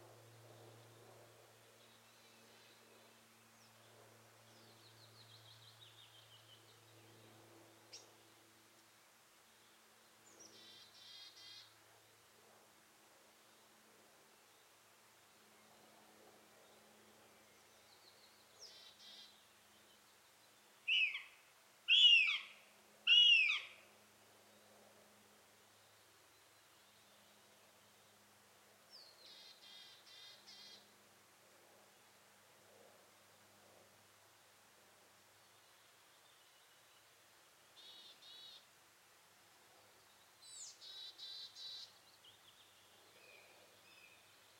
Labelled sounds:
Northern Goshawk (Accipiter gentilis)
- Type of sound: call